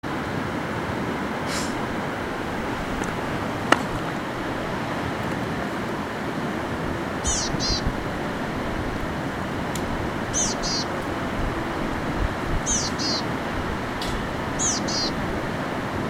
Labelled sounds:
Grey-headed Chickadee (Poecile cinctus)
- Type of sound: begging call
- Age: juvenile
- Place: Momskiy Natsional'nyy Ulus, Sakha Republic, Russian Federation
- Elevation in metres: 340
- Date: 2018-07-10 08:30